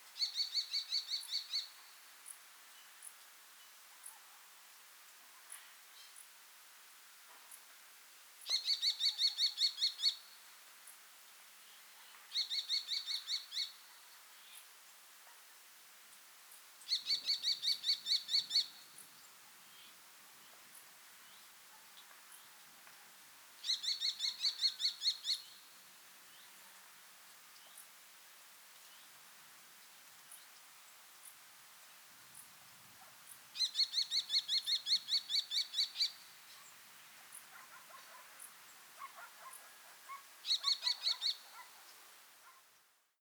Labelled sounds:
Common Kestrel (Falco tinnunculus)
- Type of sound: flight call